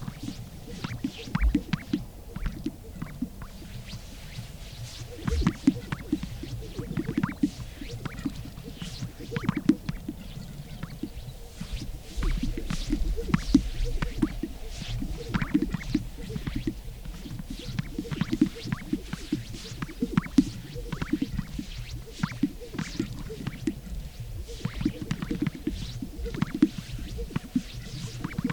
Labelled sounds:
Sage Grouse (Centrocercus urophasianus)
- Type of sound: song